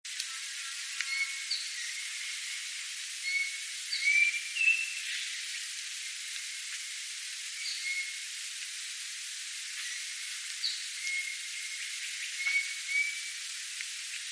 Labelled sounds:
Vogelkop Whistler (Pachycephala meyeri)
- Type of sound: song
- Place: nr German Camp, Syoubri, Arfak Mountains, Indonesia
- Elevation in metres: 2000
- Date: 2016-10-21 08:15